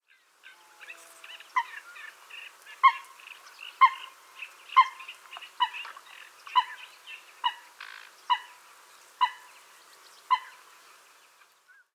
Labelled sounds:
Eurasian Coot (Fulica atra)
- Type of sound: call
- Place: Werkendam, Werkendam, Noord-Brabant, Netherlands
- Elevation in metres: 0
- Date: 2017-07-13 10:30
- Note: the sound came out the reed